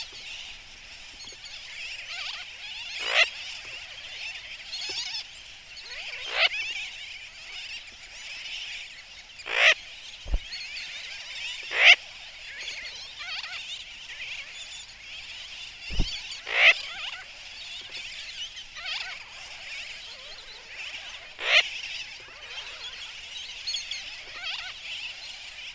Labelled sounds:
Sooty Tern (Onychoprion fuscatus)
- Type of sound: call